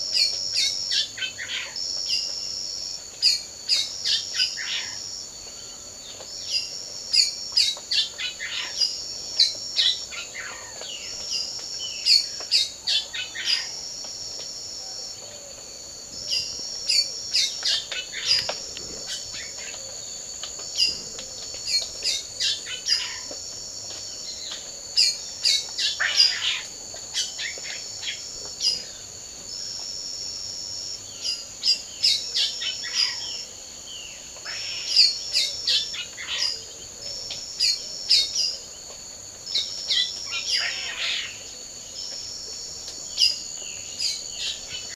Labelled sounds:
Blue-grey Saltator (Saltator coerulescens)